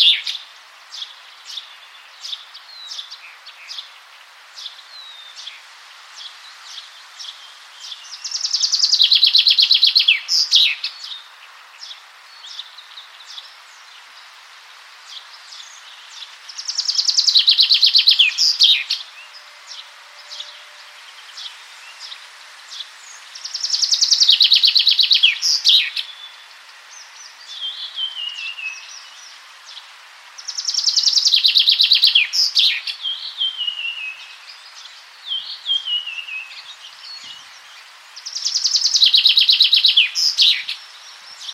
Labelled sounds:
Common Chaffinch (Fringilla coelebs)
- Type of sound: song